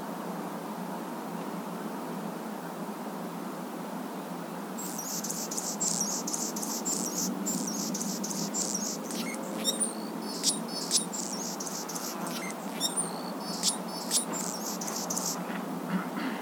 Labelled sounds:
Anna's Hummingbird (Calypte anna)
- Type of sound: song